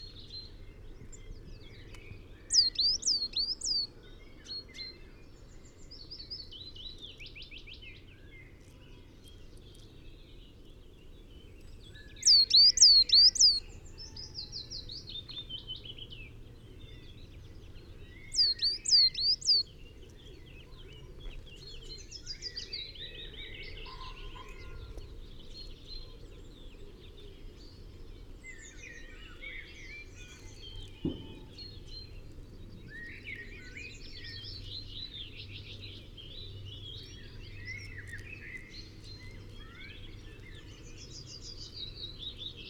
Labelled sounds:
Coal Tit (Periparus ater)
- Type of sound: call, song
- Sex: male
- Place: Ryedale District (near Helperthorpe), North Yorkshire, England, United Kingdom
- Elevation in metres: 80
- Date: 2014-05-16 06:10
- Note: Coal tit song and call ... not filtered ... parabolic